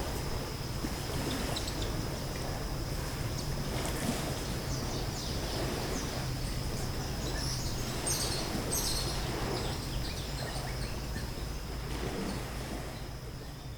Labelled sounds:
Pied Kingfisher (Ceryle rudis)
- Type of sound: call